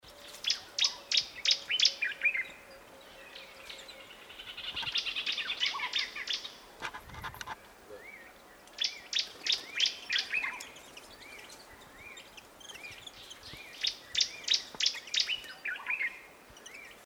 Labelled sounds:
Grey-backed Camaroptera (Camaroptera brevicaudata)
- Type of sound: song
- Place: Marich Pass Field Studies Centre, Kenya
- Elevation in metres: 950
- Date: 2017-12-08 10:30